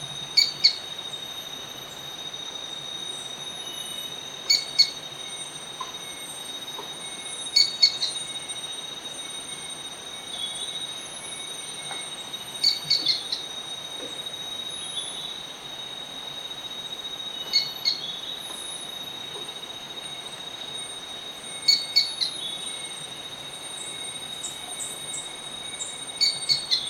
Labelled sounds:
Rufous Piculet (Sasia abnormis)
- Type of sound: call
- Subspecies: abnormis
- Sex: female
- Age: adult
- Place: Meru Valley, Ipoh, Kinta, Perak, Malaysia
- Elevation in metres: 80
- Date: 2020-03-06 09:30
- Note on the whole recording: I managed to record some calls of this adult female Rufous Piculet. There are three ‘types’ of calls or call structures I heard. They sound very much alike and look similar on the sonogram but some are two notes (the commonest), some three notes and occasional a single note. The notes are rendered ‘kip’ or ‘kep’ (see Wells 1999). They are uttered 3-7 seconds apart, usually 5 seconds apart. The sonogram show two records of each type